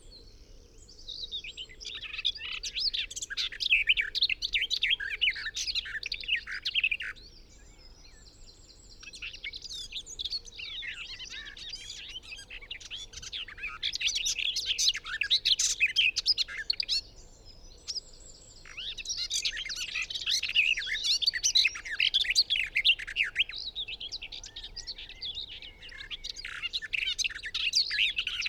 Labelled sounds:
Garden Warbler (Sylvia borin)
- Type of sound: song